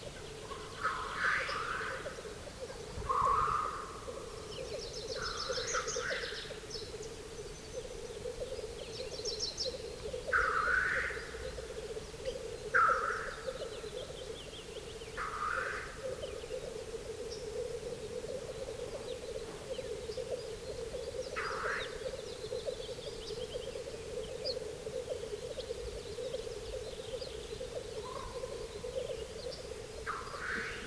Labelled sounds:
Black Grouse (Lyrurus tetrix)
- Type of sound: song